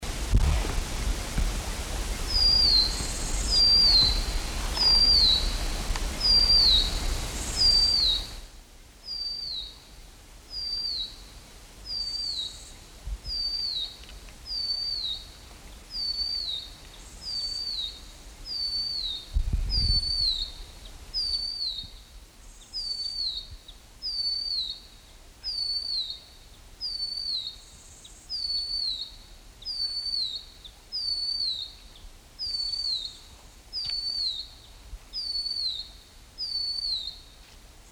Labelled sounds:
Band-winged Nightjar (Systellura longirostris)
- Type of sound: call, song
- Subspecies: ruficervix
- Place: Finca La Carbonera (canon del rio Toche), Tolima, Colombia
- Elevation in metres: 2900
- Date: 1998-12-28 19:03
- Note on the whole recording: Cheep calls from a second bird after playback